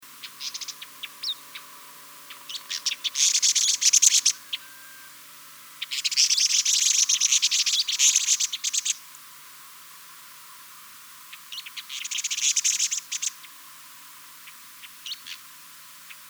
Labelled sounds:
Karoo Scrub Robin (Cercotrichas coryphoeus)
- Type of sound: song
- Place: Akkerendam, Calvinia, Namakwa, Northern Cape, South Africa
- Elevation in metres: 1100
- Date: 2017-07-01 10:30
- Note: A pair responding aggressively to some brief playback. Noise from power cables in the background